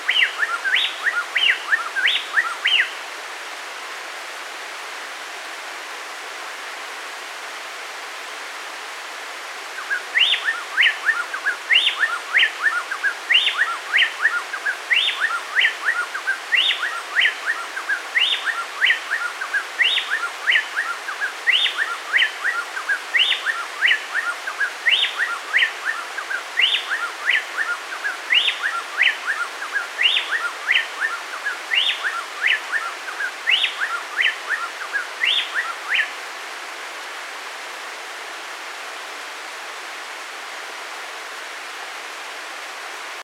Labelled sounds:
Plain-tailed Wren (Pheugopedius euophrys)
- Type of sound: song